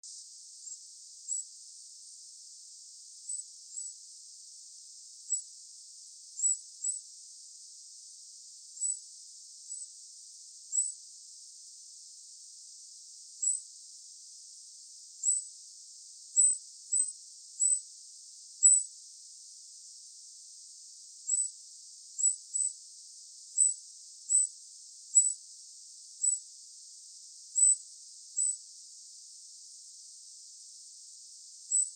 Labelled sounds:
Goldcrest (Regulus regulus)
- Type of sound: call
- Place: augsburg-siebentischwald-ehem. behringer hof, Germany
- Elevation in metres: 500
- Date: 2017-03-10 13:30